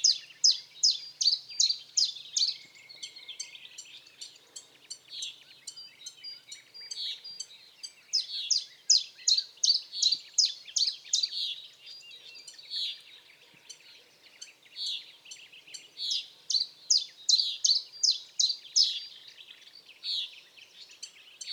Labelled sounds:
Common Chiffchaff (Phylloscopus collybita)
- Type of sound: song